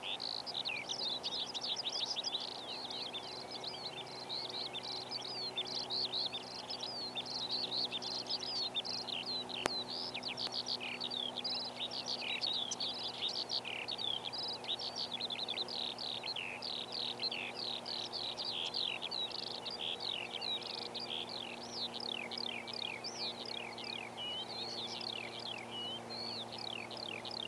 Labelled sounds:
Eurasian Skylark (Alauda arvensis)
- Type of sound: song